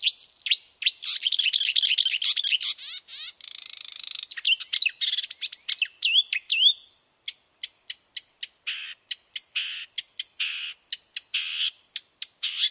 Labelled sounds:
Marsh Warbler (Acrocephalus palustris)